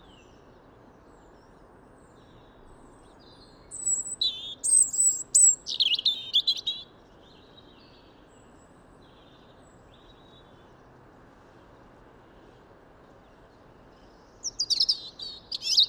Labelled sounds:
European Robin (Erithacus rubecula)
- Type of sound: song
- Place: Great Britain (near Saint Mellons), Cardiff, Wales, United Kingdom
- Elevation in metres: 10
- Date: 2023-01-02 12:15